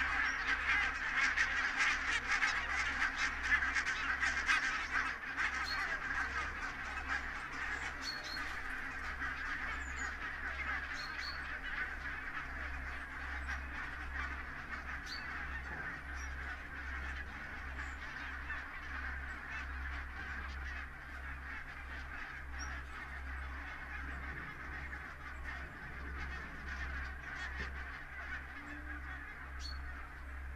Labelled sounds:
Barnacle Goose (Branta leucopsis)